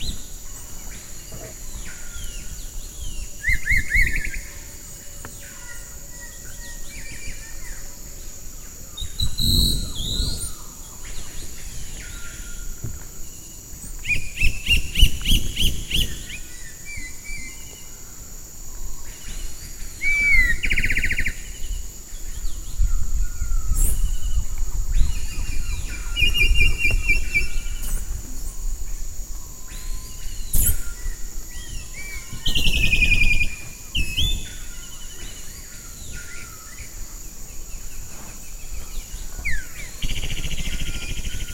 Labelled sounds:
Lawrence's Thrush (Turdus lawrencii)
- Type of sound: song